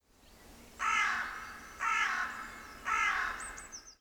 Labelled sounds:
Carrion Crow (Corvus corone)
- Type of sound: call
- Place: Salvezines, Aude, Occitanie, France
- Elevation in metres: 1100
- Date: 2021-02-20 16:55